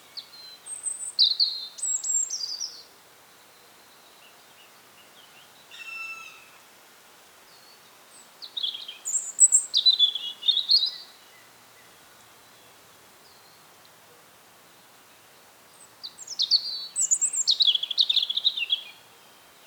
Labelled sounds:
European Robin (Erithacus rubecula)
- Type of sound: song